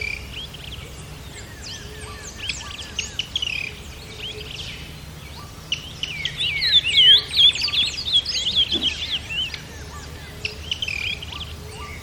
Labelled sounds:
Pearly-vented Tody-Tyrant (Hemitriccus margaritaceiventer)
- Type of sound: song